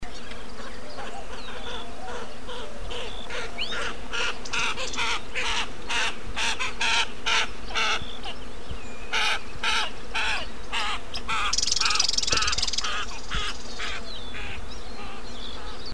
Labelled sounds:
Blue-winged Teal (Spatula discors)
- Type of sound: call taking off
- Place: San Isidro, Rio La Purisima, Baja Sur, Mexico
- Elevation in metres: 100
- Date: 2007-03-16 09:00
- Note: wintering bird near GPS 26° 12.864’ 112° 01.556’